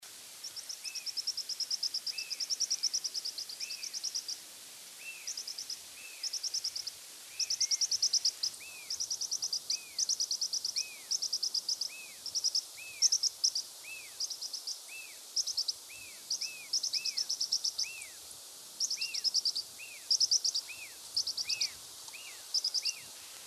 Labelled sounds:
Plain-mantled Tit-Spinetail (Leptasthenura aegithaloides)
- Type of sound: alarm call
- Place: Parque Nacional Vicente Pérez Rosales, Puerto Varas, Llanquihue, Los Lagos, Chile
- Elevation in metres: 810
- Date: 2020-02-26 15:55
- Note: DCB 799-13